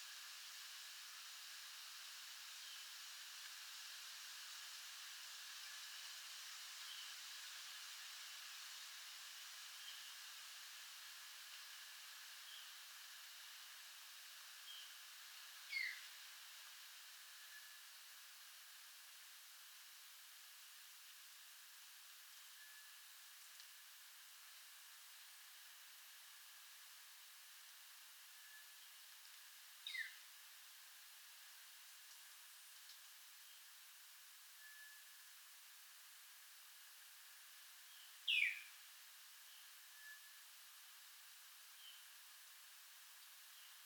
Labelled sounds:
Buff-throated Woodcreeper (Xiphorhynchus guttatus)